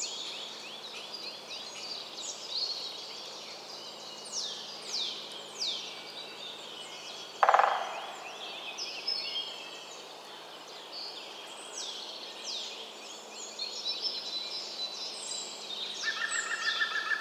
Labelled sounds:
Great Spotted Woodpecker (Dendrocopos major)
- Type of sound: drumming